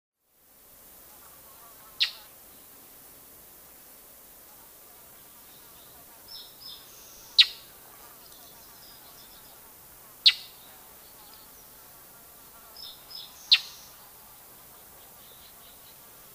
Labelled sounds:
Northern Mockingbird (Mimus polyglottos)
- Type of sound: call
- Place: Hunter Canyon, Cochise County, Arizona, United States
- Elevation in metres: 1600
- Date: 2019-07-29 08:09